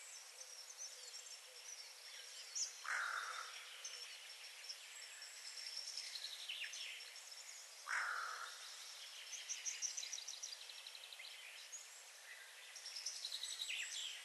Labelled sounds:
Greater Spotted Eagle (Clanga clanga)
- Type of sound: call